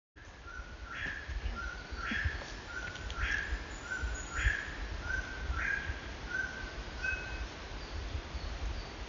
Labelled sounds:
Crimson-headed Partridge (Haematortyx sanguiniceps)
- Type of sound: call
- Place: Ranau District (near Kundasang), Bahagian Pantai Barat, Sabah, Malaysia
- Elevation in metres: 1800
- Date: 2022-11-06 06:35
- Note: Recording not modified or filtered